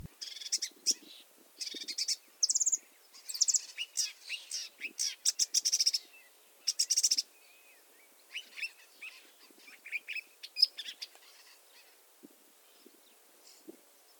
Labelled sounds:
Marsh Warbler (Acrocephalus palustris)
- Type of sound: song
- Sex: male
- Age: adult
- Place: Burravoe, Shetland Islands, Scotland, United Kingdom
- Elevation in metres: 20
- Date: 2020-06-16 18:00